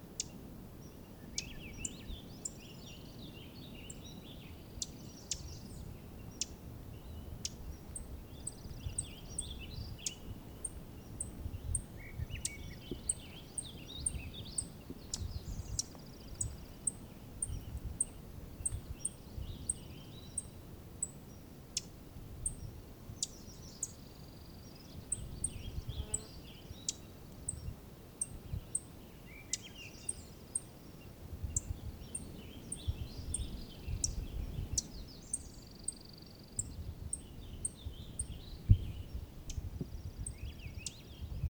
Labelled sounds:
Lincoln's Sparrow (Melospiza lincolnii)
- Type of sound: call